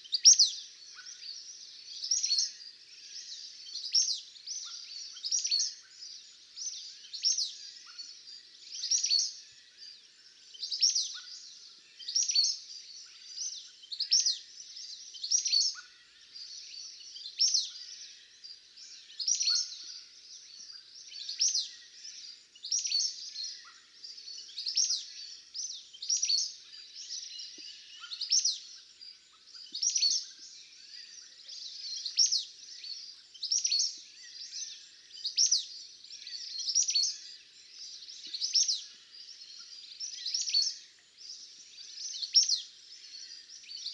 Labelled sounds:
Southern Scrub Flycatcher (Sublegatus modestus)